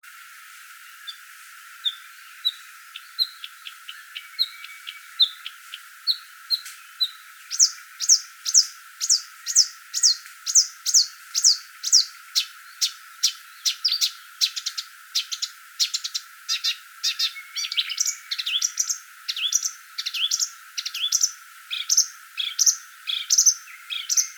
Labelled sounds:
Marsh Warbler (Acrocephalus palustris)
- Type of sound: imitation, song
- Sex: male
- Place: Cheboksary, gorod Cheboksary, Республика Чувашская - Чувашия, Russian Federation
- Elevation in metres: 190
- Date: 2014-06-02 14:30
- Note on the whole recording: Imitation L. svecica, Motacilla flava, Passer montanus, L. cannabia, C. carduelis and many more of African birds species...maybe someone knows what kinds?